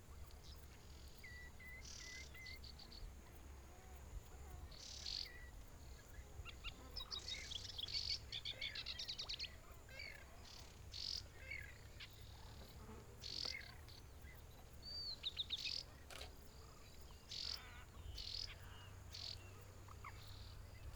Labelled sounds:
Moustached Warbler (Acrocephalus melanopogon)
- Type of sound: song